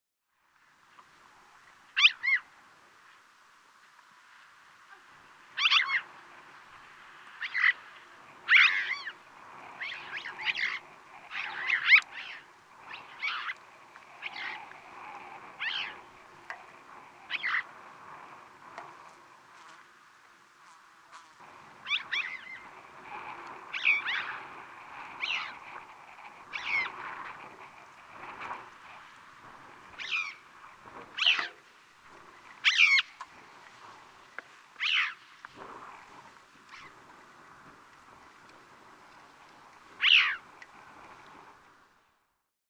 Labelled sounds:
Red-billed Chough (Pyrrhocorax pyrrhocorax)